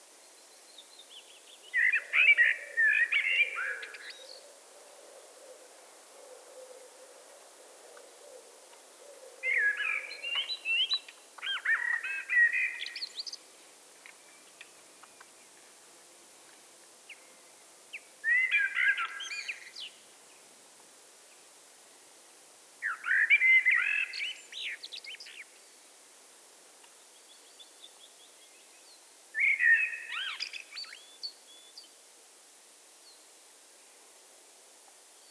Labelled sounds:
Common Blackbird (Turdus merula)
- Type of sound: song